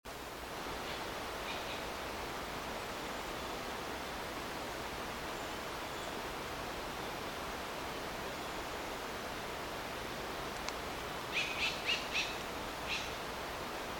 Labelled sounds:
Southern Mountain Cacique (Cacicus chrysonotus)
- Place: Vereda Carrizal, Sisavita, Colombia
- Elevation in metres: 2380
- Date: 2002-03-25